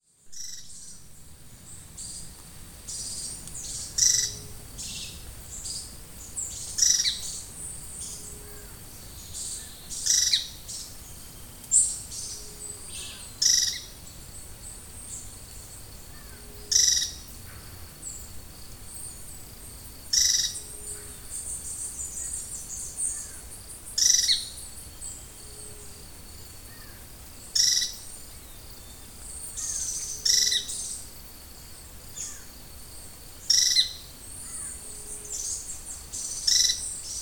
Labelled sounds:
Eye-ringed Tody-Tyrant (Hemitriccus orbitatus)
- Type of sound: call
- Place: Parque Estadual Itaberaba - Guarulhos, SP, Brazil
- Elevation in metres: 1200
- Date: 2020-01-27 09:10